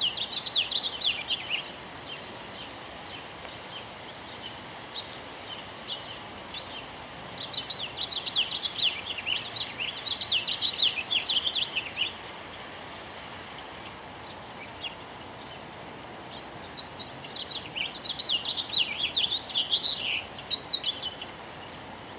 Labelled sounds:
House Finch (Haemorhous mexicanus)
- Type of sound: song